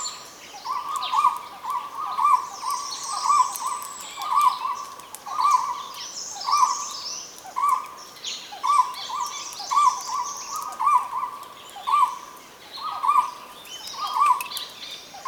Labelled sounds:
Golden-throated Barbet (Psilopogon franklinii)
- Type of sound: song